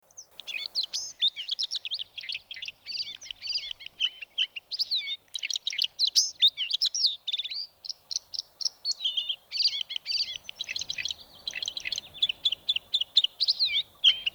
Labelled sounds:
Bluethroat (Luscinia svecica)
- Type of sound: song
- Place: Folldal, Hedmark, Norway
- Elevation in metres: 900
- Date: 2016-06-24 11:47